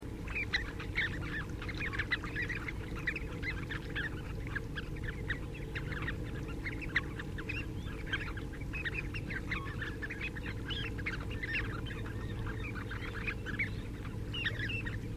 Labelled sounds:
Dunlin (Calidris alpina)
- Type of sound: call
- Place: Heislerville, NJ, United States
- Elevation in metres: 0
- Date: 2009-05-02